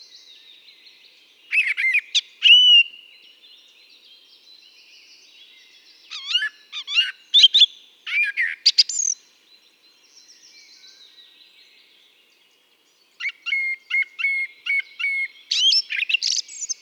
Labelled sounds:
Song Thrush (Turdus philomelos)
- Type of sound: song